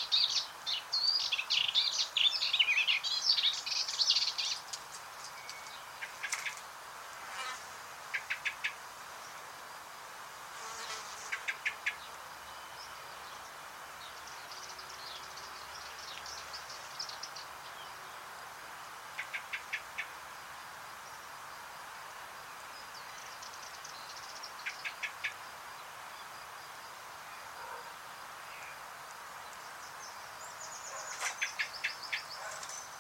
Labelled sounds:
Melodious Warbler (Hippolais polyglotta)
- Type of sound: song